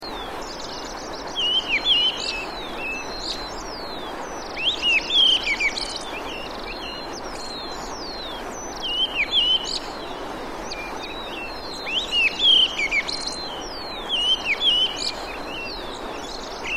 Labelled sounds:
Great Thrush (Turdus fuscater)
- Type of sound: song
- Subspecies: ockendeni
- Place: Pelechuco, La Paz 3300 -, Bolivia
- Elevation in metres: 3500
- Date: 1994-01-14 5:55